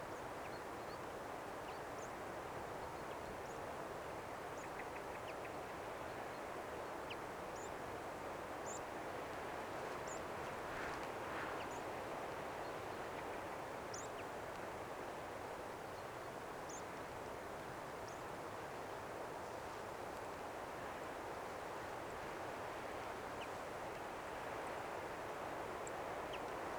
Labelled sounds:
European Rock Pipit (Anthus petrosus)
- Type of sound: flight call
- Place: Armorique Natural Regional Park (near Ouessant), Finistère, Bretagne, France
- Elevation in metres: 30
- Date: 2018-10-31 09:00